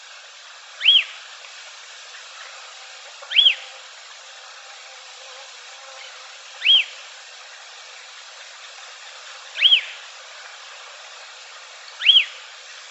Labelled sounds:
Lesser Elaenia (Elaenia chiriquensis)
- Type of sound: song
- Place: nascente ribeirão Monte Santo, Rio Sono, Tocantins, Brazil
- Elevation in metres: 300
- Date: 2016-08-27 17:30